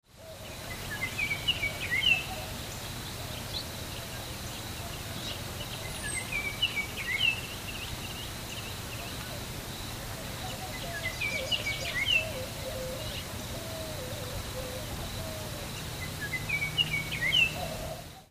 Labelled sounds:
Scott's Oriole (Icterus parisorum)
- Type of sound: song
- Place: Davis Mountains SP, Jeff Davis Co., TX, United States
- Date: 2010-07-13